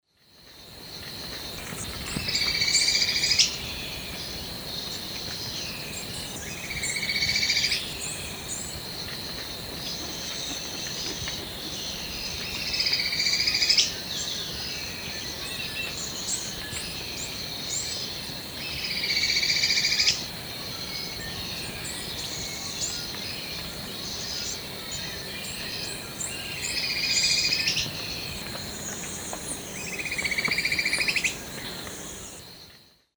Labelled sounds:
White-throated Spadebill (Platyrinchus mystaceus)
- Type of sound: song
- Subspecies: zamorae
- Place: Napo: km 11.6 Narupa-Loreto road, Ecuador
- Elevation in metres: 1350
- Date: 1996-01-21